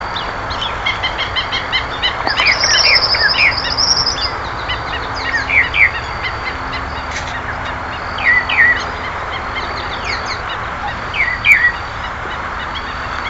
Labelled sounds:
Tropical Kingbird (Tyrannus melancholicus)
- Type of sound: song
- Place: Jiménez, Lara, Venezuela
- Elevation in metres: 700
- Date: 2011-03-17 07:30